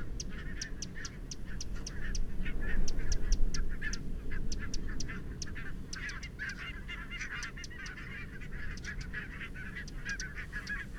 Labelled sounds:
Barnacle Goose (Branta leucopsis)